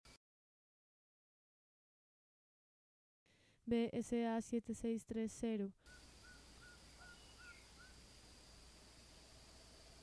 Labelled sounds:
Andean Pygmy Owl (Glaucidium jardinii)
- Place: La Cristalina, Colombia
- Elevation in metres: 3100
- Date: 2002-02-21